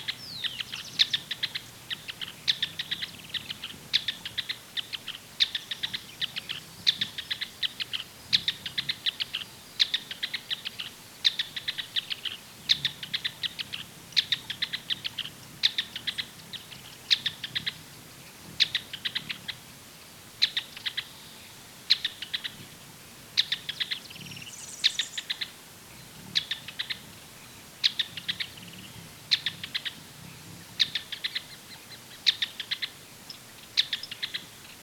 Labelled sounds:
Zimmer's Tapaculo (Scytalopus zimmeri)
- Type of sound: song